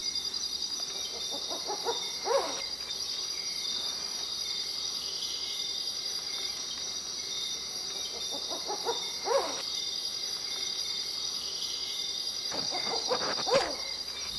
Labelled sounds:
Black-banded Owl (Strix huhula)
- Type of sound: song
- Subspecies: albomarginata
- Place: Caraguatatuba, Caraguatatuba, State of São Paulo, Brazil
- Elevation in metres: 600
- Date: 2016-11-21 10:00